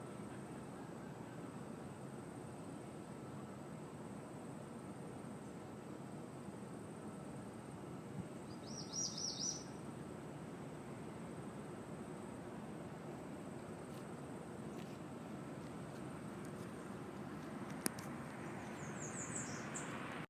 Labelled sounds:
American Redstart (Setophaga ruticilla)
- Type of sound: song